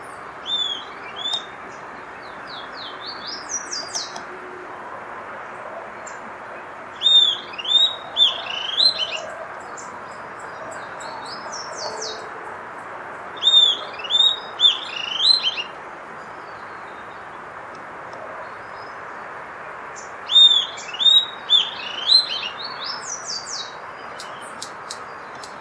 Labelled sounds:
Southern Antpipit (Corythopis delalandi)
- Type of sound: song, subsong
- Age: adult
- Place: Parque Estadual Altamiro de Moura Pacheco, Goianápolis, Goiás, Brazil
- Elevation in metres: 800
- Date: 2022-08-19 6:28